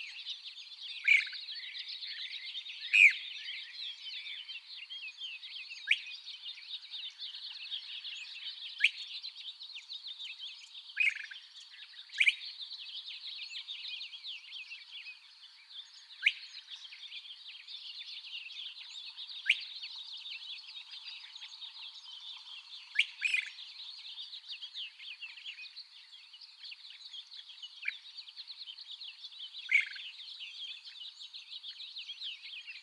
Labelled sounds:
Brown-crested Flycatcher (Myiarchus tyrannulus)
- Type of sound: call